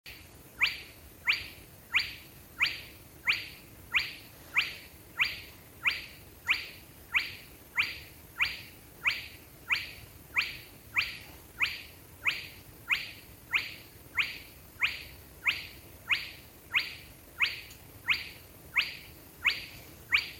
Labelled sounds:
Spotted Crake (Porzana porzana)
- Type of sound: song
- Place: Östhammar Municipality, Nybygget Gräsö Uppsala län, Sweden
- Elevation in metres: 10
- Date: 2021-06-20 00:30